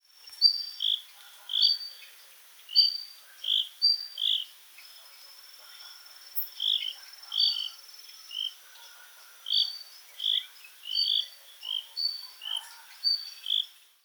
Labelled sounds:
Sakhalin Leaf Warbler (Phylloscopus borealoides)
- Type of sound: call
- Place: Phou Fa, Phôngsali, Phongsali, Laos
- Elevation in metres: 1600
- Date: 2023-11-24 17:15
- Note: Call at 4.5 kHz